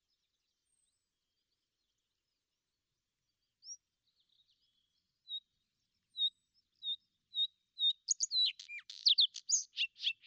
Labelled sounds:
Bluethroat (Luscinia svecica)
- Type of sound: song